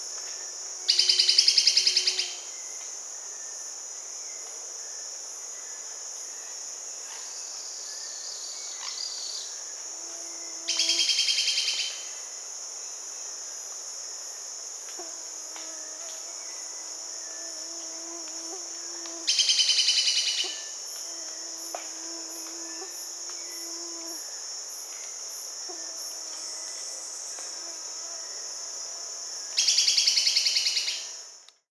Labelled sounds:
Tschudi's Woodcreeper (Xiphorhynchus chunchotambo)
- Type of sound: call
- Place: Reserva Natural La Isla Escondida, Orito, Putumayo, Colombia
- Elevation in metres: 850
- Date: 2018-12-28 07:30